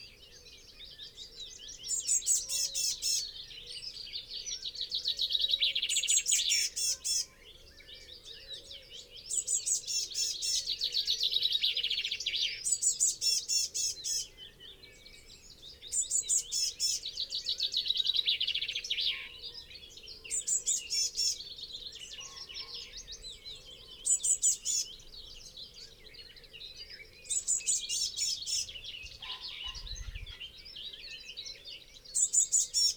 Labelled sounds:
Eurasian Blue Tit (Cyanistes caeruleus)
- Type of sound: call
- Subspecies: obscurus
- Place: Ryedale District (near West Lutton), North Yorkshire, England, United Kingdom
- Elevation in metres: 100
- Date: 2019-04-21 05:29
- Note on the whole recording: Blue tit call ... not filtered ... lavalier mics clipped to twigs ... background noise ... taken from extended recording